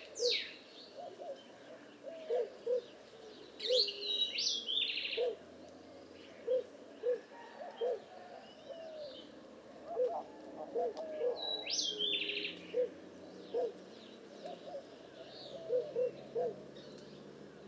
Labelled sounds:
Russet-crowned Motmot (Momotus mexicanus)